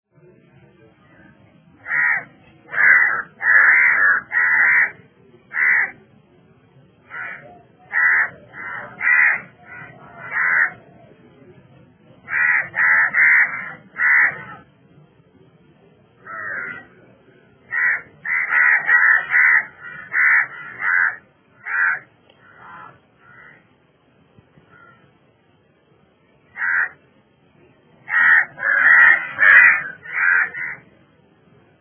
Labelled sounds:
Indian Jungle Crow (Corvus culminatus)
- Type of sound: call
- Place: Cotarli, Sanguem, South Goa, Goa, India
- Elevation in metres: 20
- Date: 2014-08-15 10:00